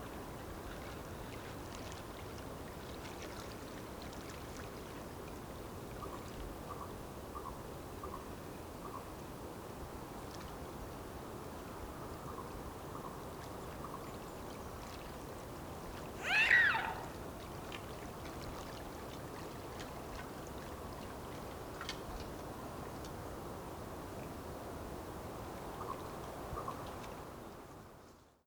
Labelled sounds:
Mute Swan (Cygnus olor)
- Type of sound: call